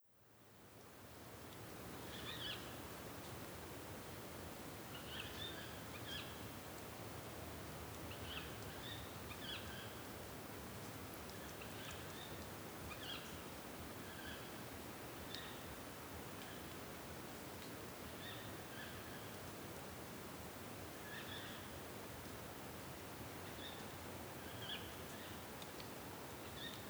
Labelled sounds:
Tawny Owl (Strix aluco)
- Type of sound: begging call, call
- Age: juvenile
- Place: Naturpark Stromberg-Heuchelberg, Baden-Württemberg, Germany
- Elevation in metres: 300
- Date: 2023-05-27 22:46
- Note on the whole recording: Fledglings in mixed (mostly deciduous) forest. Volume +15 dB, HPF 400 Hz 6 dB